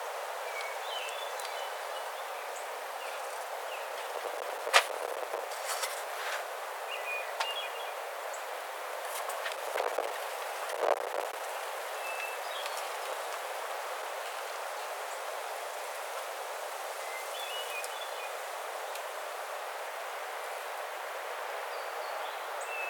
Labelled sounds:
Hermit Thrush (Catharus guttatus)
- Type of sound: song
- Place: Sandy Hook, Monmouth Co., NJ, United States
- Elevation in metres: 0
- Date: 2021-04-23 07:30
- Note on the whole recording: Migrant